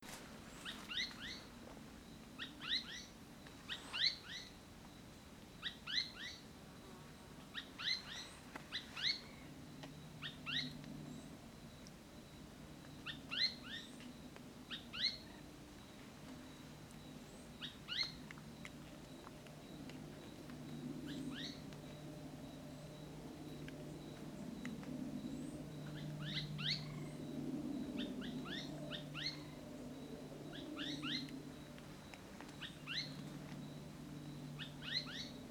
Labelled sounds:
Azara's Spinetail (Synallaxis azarae)
- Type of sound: song
- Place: Reserva La Guapante, Colombia
- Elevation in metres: 2200
- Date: 2017-10-23 09:30